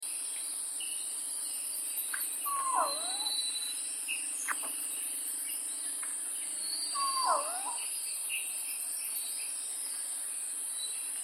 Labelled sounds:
Schneider's Pitta (Hydrornis schneideri)
- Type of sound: call
- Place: Sumatra, Gunung Kerinci, Indonesia
- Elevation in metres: 1400
- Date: 2017-08-24 06:30
- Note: bird calling on its own. recorded at close range but with background noise